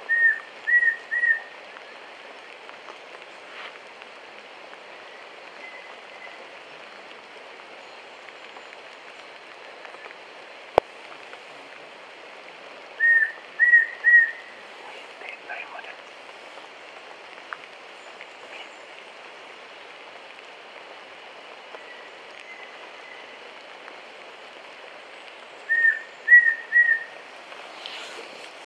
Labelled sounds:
White-bellied Antpitta (Grallaria hypoleuca)
- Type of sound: song